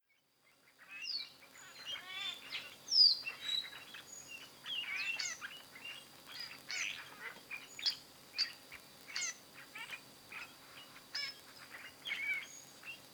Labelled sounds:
Apo Myna (Goodfellowia miranda)
- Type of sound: call, song
- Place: Mount Apo National Park, Mindanao, Philippines
- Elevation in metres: 1555
- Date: 1985-03-25 13:00